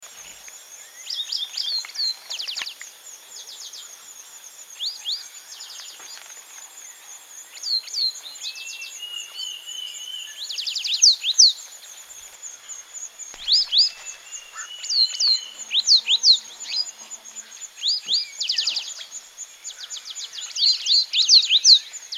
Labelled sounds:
African Pied Wagtail (Motacilla aguimp)
- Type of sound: call
- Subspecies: vidua
- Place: Mvuu, Liwonde, Malawi
- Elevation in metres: 480
- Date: 2015-12-06 06:14